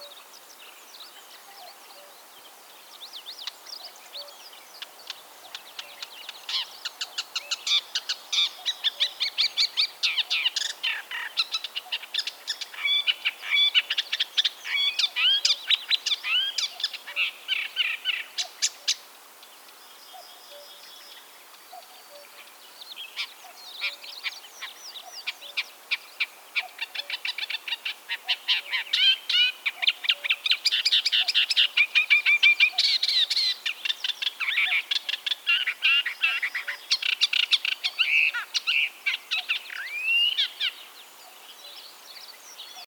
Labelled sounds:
Brown Shrike (Lanius cristatus)
- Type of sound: song
- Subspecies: cristatus
- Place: Mungunmorit, Töv (not exact location), Mongolia
- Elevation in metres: 1600
- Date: 2017-06-07 05:52